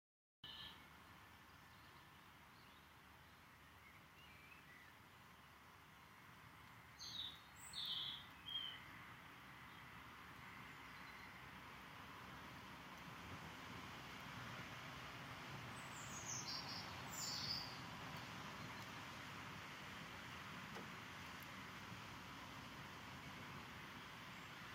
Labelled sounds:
European Robin (Erithacus rubecula)
- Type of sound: song
- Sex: male
- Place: S.R.71 Calbenzano Al Km.167, 100, Provincia di Arezzo, Toscana, Italy
- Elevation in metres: 300
- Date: 2020-06-15 16:00